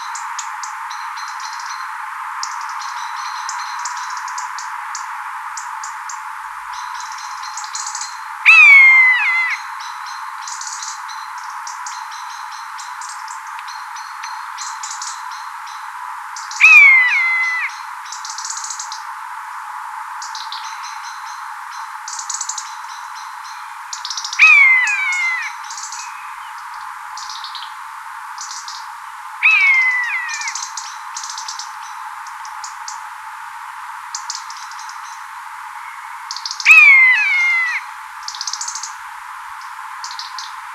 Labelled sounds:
Common Buzzard (Buteo buteo)
- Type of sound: call